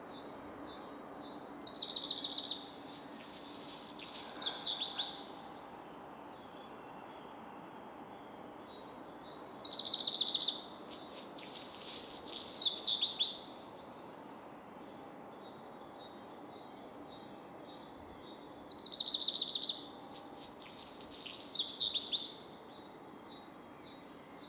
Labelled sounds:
Black Redstart (Phoenicurus ochruros)
- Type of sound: song
- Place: Tartu, Tartu City, Tartu maakond, Estonia
- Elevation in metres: 70
- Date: 2023-04-25 04:29